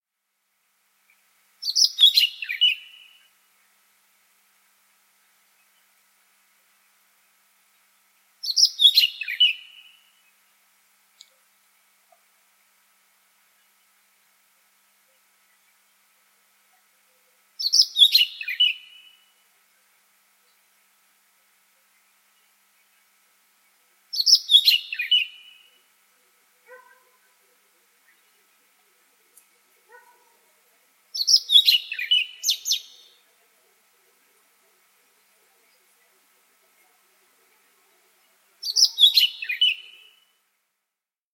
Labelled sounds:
Siberian Rubythroat (Calliope calliope)
- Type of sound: song
- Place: Tankhoy, Kabanskiy rayon, Buryatiya Republits, Russian Federation
- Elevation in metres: 480
- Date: 2017-05-26 01:00